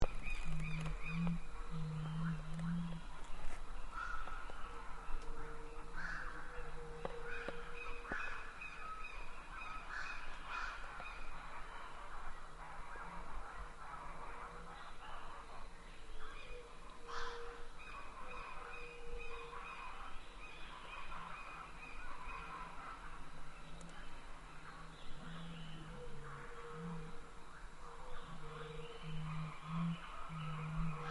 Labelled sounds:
Bare-faced Curassow (Crax fasciolata)
- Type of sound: song
- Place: Pantanal Wildlife Center, MT, Brazil
- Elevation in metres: 110
- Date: 2011-09-03 05:20
- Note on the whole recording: Pre-dawn singing from an unseen bird in tropical deciduous woodland